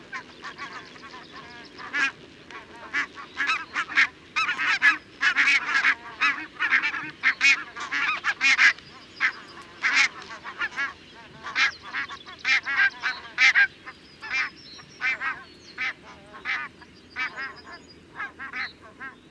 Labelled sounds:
Barnacle Goose (Branta leucopsis)
- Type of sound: flight call
- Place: Rødbyhavn, Denmark
- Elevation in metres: 0
- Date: 2009-05-02 09:11
- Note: Small flock passing over